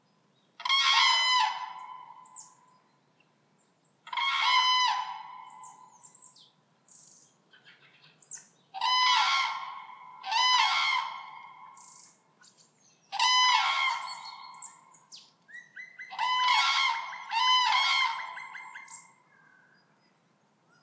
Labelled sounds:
Common Crane (Grus grus)
- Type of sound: call